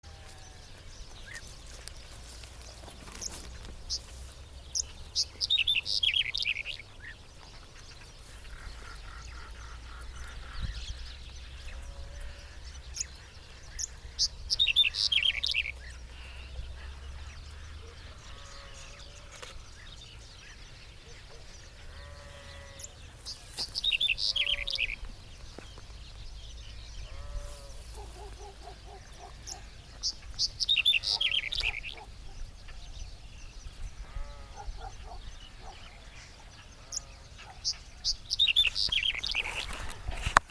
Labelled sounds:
Red-headed Bunting (Emberiza bruniceps)
- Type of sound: song
- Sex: male
- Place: Jizzakh District, Jizzakh Province, Uzbekistan
- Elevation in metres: 300
- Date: 2014-05-07 04:30